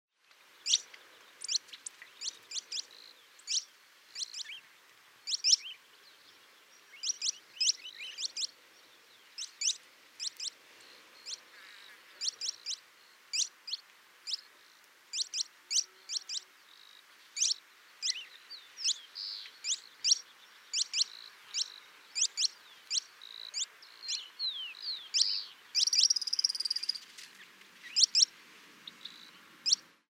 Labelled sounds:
Sharp-billed Canastero (Asthenes pyrrholeuca)